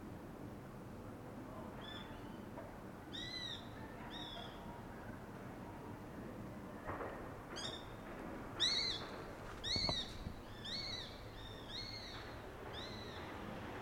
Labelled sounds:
Eurasian Sparrowhawk (Accipiter nisus)
- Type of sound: begging call, call
- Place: Oxford, Oxfordshire, England, United Kingdom
- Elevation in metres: 60
- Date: 2022-08-01 08:25